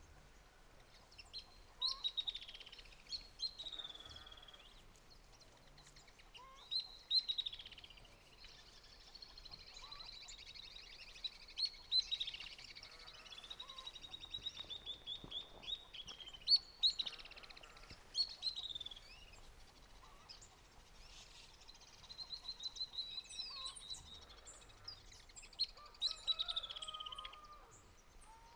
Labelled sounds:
Line-cheeked Spinetail (Cranioleuca antisiensis)
- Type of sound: song